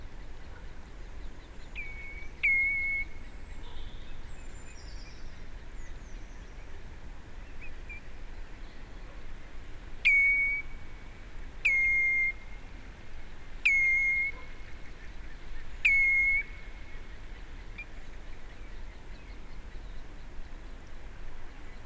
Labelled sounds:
Common Redshank (Tringa totanus)
- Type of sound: call
- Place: Dervaig, Argyll and Bute, Scotland, United Kingdom
- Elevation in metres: 0
- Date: 2013-04-15 20:34
- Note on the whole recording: Redshank calls ... not filtered ... parabolic ... windy